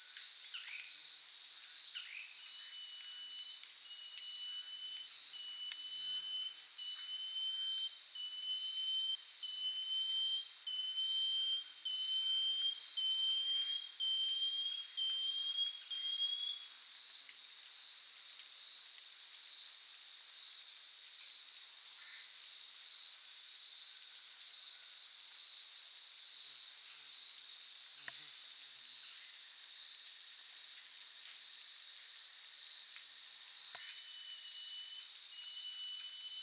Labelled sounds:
Banded Antbird (Dichrozona cincta)
- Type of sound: song
- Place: Santos Mercado (near Mil Kilos), Federico Roman, Departamento de Pando, Bolivia
- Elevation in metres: 150
- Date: 2023-09-17 08:42